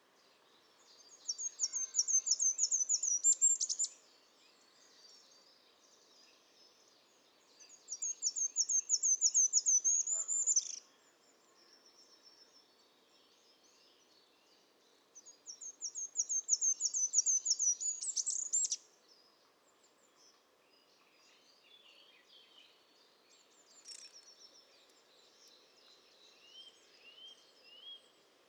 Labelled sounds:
Goldcrest (Regulus regulus)
- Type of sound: song